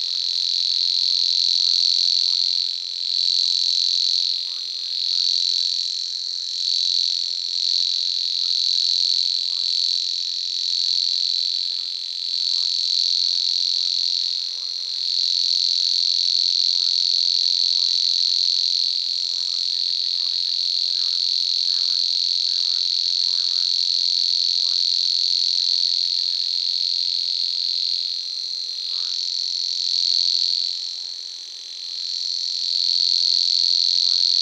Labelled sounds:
Savi's Warbler (Locustella luscinioides)
- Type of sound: song